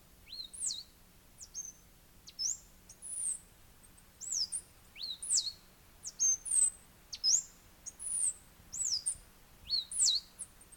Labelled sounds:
Grey-browed Brushfinch (Arremon assimilis)